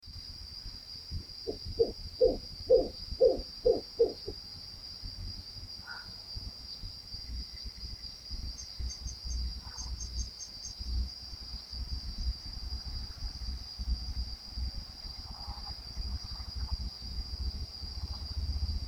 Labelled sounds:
Mottled Owl (Strix virgata)
- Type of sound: song
- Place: San Francisco, Nayarit, Mexico
- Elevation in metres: 50
- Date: 2014-03-19 22:30
- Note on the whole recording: Subdeciduos middle forest. Right outside the house. distance to bird about 10 m. recording made with cellphone